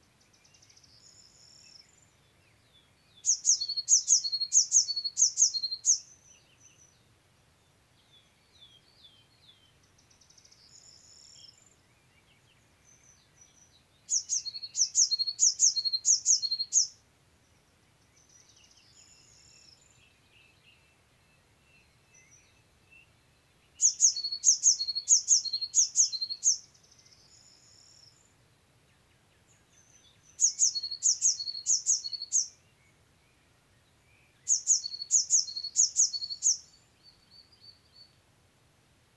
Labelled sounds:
Eurasian Blue Tit (Cyanistes caeruleus)
- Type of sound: call